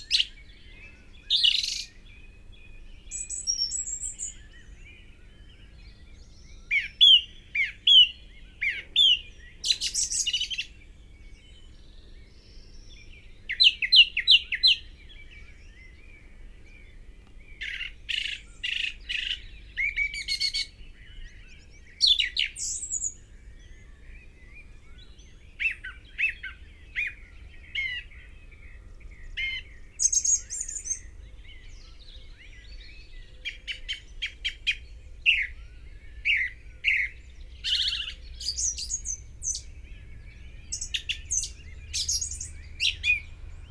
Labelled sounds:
Song Thrush (Turdus philomelos)
- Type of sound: song